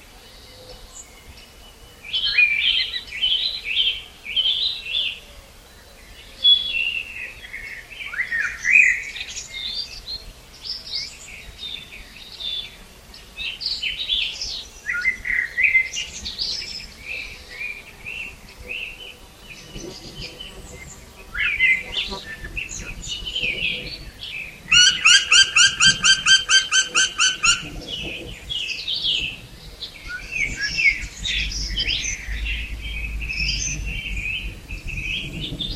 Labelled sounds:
Black Woodpecker (Dryocopus martius)
- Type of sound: song